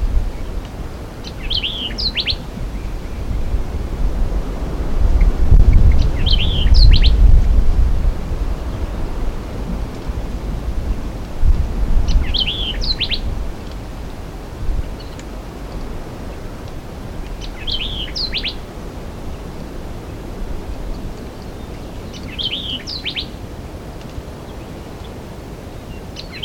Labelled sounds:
White-eyed Vireo (Vireo griseus)
- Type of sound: song